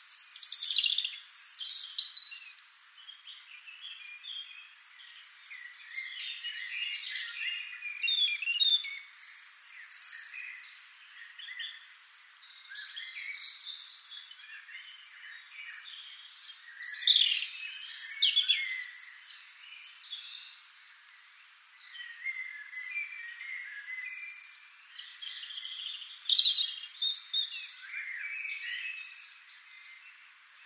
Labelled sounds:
European Robin (Erithacus rubecula)